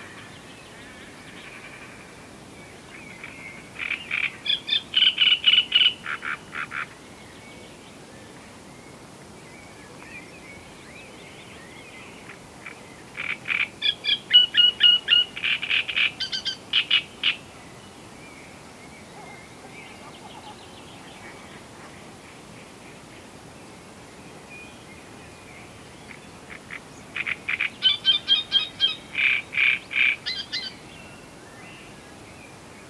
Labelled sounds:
Great Reed Warbler (Acrocephalus arundinaceus)
- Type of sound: song